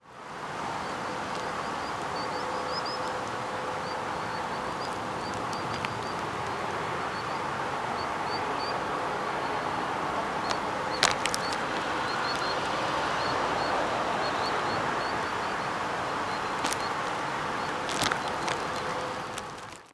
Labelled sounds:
Common Sandpiper (Actitis hypoleucos)
- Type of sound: call, flight call, nocturnal flight call
- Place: Arrondissement Halle-Vilvoorde (near Linkebeek), Vlaams-Brabant, Vlaams Gewest, Belgium
- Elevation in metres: 40
- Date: 2023-05-16 01:00